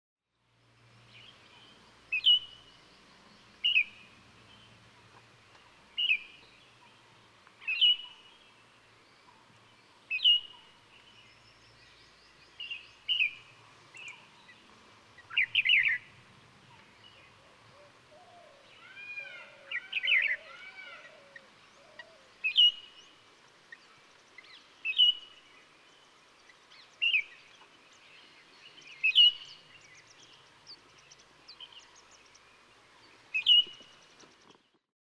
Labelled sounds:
Red-whiskered Bulbul (Pycnonotus jocosus)
- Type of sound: song
- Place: Corbett NP, Uttaranchal, India
- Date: 2019-04-09 15:30